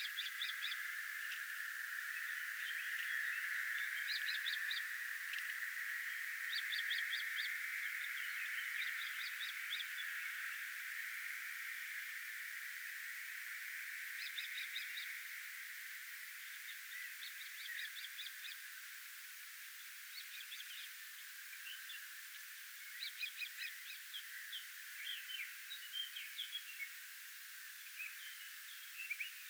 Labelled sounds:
Common Kestrel (Falco tinnunculus)
- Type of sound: flight call